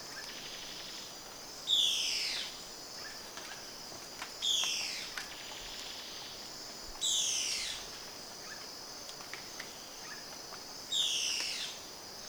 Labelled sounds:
Black-spotted Bare-eye (Phlegopsis nigromaculata)
- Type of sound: alarm call